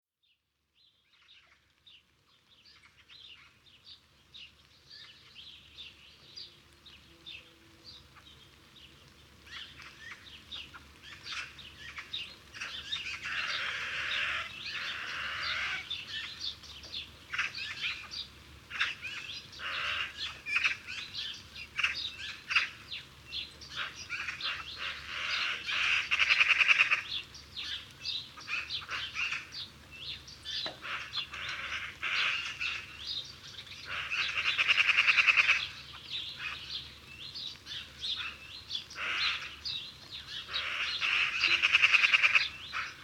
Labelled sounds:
Eurasian Magpie (Pica pica)
- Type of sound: alarm call
- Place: Vehmaa, Vakka-Suomi, Finland
- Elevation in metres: 30
- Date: 2007-06-29 06:00